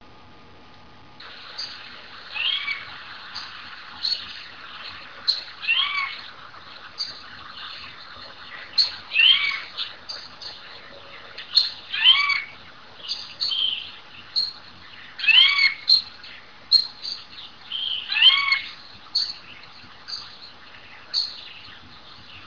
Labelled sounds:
Spectacled Thrush (Turdus nudigenis)
- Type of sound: song
- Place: Henry Pittier NP - Ocumare road, Venezuela
- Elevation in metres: 100